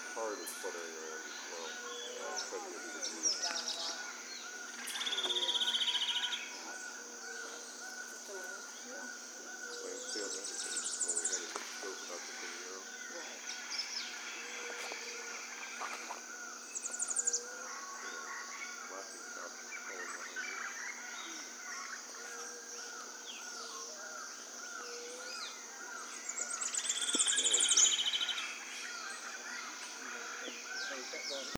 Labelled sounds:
Cinereous Becard (Pachyramphus rufus)
- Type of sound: song